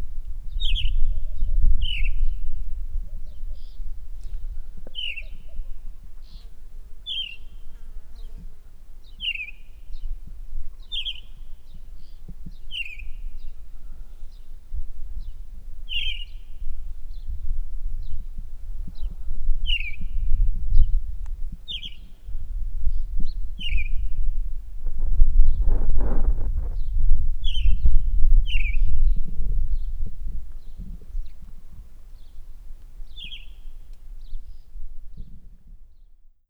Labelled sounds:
Blackstart (Oenanthe melanura)
- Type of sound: song